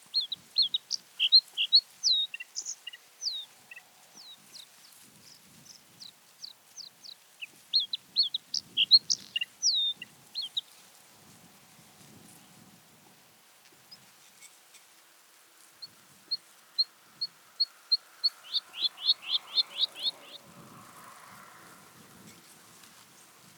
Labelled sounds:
Bluethroat (Luscinia svecica)
- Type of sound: song
- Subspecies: cyanecula
- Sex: male
- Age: adult
- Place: Nienburg/Weser (near Rehburg-Loccum), Detmold, Niedersachsen, Germany
- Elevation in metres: 40
- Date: 2020-04-24 15:55